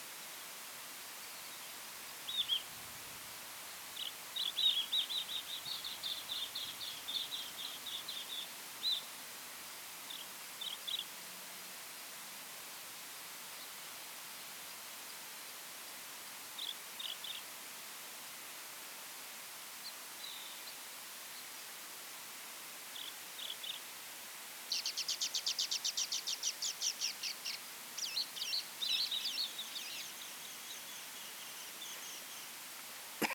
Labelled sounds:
Cape Rockjumper (Chaetops frenatus)